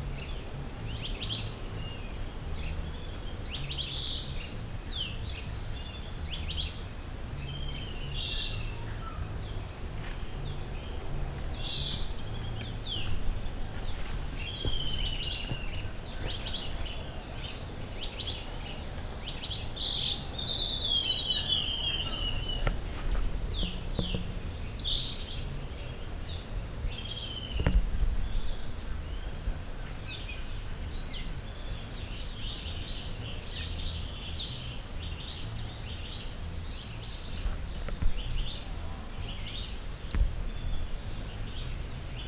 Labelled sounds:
Sooty-headed Tyrannulet (Phyllomyias griseiceps)
- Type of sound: song